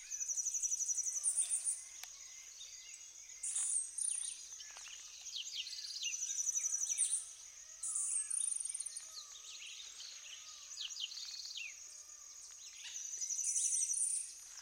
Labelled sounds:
Temminck's Seedeater (Sporophila falcirostris)
- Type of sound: song